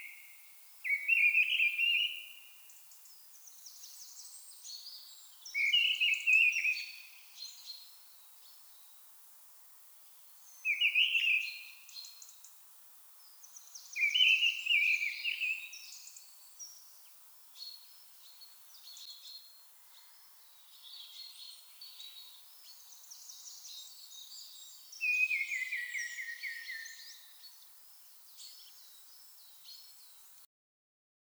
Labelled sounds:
Mistle Thrush (Turdus viscivorus)
- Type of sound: song